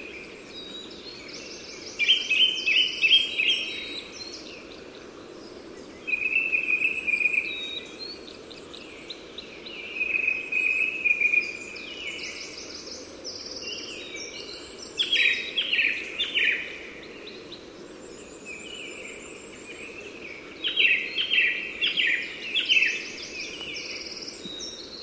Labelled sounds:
Song Thrush (Turdus philomelos)
- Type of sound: song